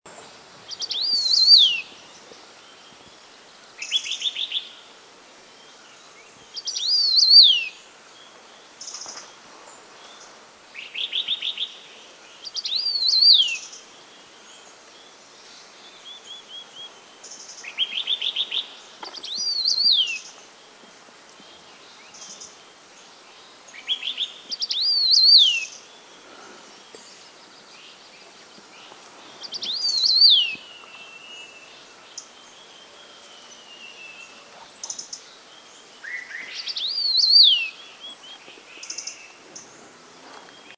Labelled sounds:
Aberrant Bush Warbler (Horornis flavolivaceus)
- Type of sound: song
- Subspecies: weberi
- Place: Mindat, Chin State, Myanmar
- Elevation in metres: 2600
- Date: 2018-04-02 11:00